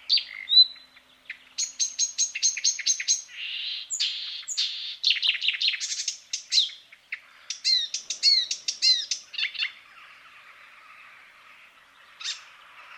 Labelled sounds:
Marsh Warbler (Acrocephalus palustris)
- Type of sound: song